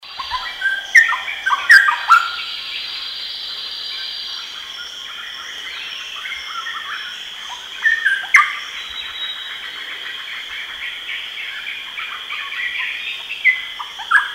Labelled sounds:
Western Nicator (Nicator chloris)
- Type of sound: song
- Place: Mount Kupe, Max's Trail, Nyasoso, Cameroon
- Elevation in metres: 1300
- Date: 2012-03-31
- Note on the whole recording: I was convinced it was an oriole till I played this recording back and had a flyby of a Nicator, seen well as it flew past and landed in a large tree and proceeded to move about the understory